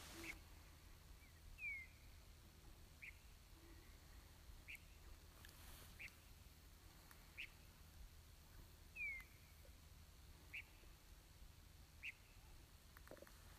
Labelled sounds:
Western Meadowlark (Sturnella neglecta)
- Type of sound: call
- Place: Silver Lake, Lake County, Oregon, United States
- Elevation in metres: 1400
- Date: 2016-07-20 07:41